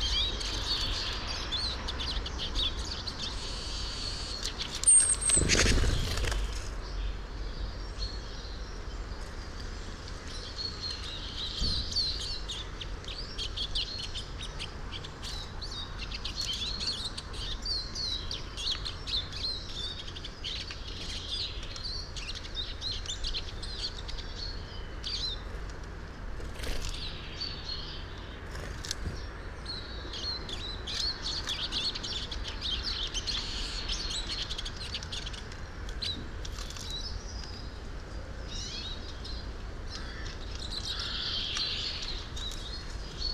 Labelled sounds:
Eurasian Siskin (Spinus spinus)
- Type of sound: song